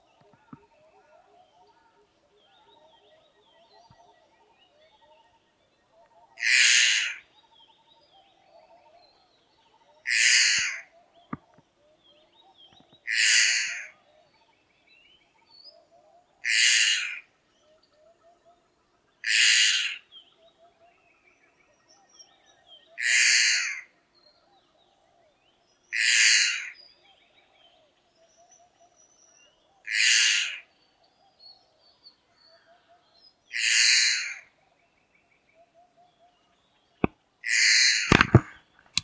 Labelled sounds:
Eurasian Jay (Garrulus glandarius)
- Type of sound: call
- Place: Manchakhiri Forest Park (near Tambon Nong Paen), Amphoe Mancha Khiri, Chang Wat Khon Kaen, Thailand
- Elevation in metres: 240
- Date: 2022-01-17 07:00